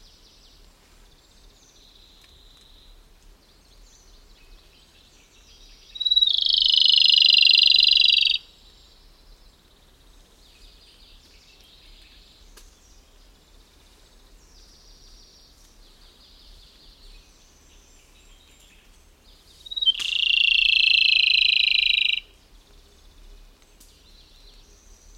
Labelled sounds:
Rufous-tailed Robin (Larvivora sibilans)
- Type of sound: song